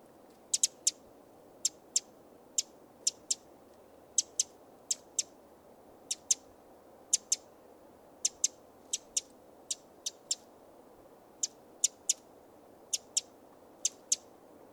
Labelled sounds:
Pacific Wren (Troglodytes pacificus)
- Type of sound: call